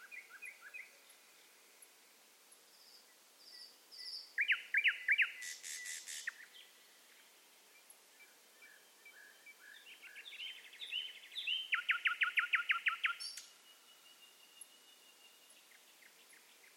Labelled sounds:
Common Nightingale (Luscinia megarhynchos)
- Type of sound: song